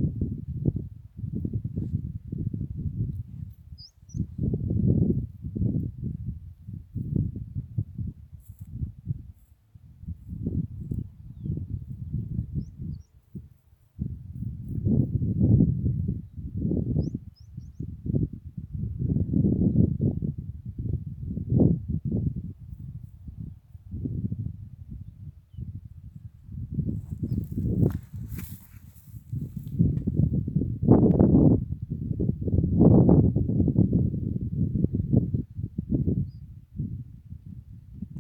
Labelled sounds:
Horned Lark (Eremophila alpestris)